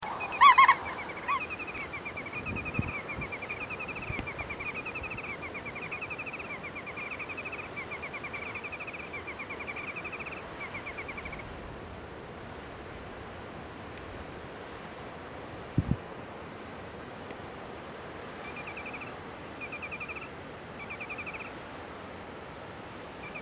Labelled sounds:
Unicolored Tapaculo (Scytalopus unicolor)
- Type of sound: song
- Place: Cajabamba, Cajamarca, Peru
- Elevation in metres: 3700
- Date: 2018-11-17 12:30